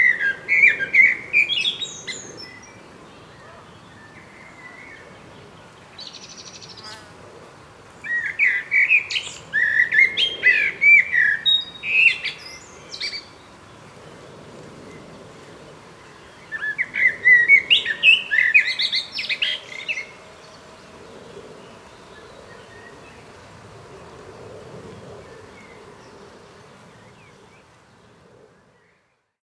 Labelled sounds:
Common Blackbird (Turdus merula)
- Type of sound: song